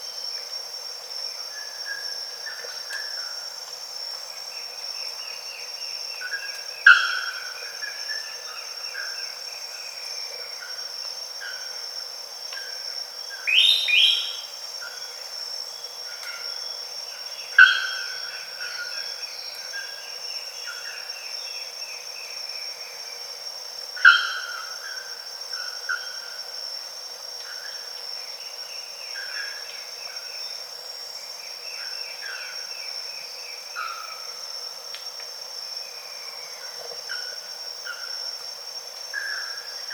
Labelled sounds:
Bare-throated Bellbird (Procnias nudicollis)
- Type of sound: song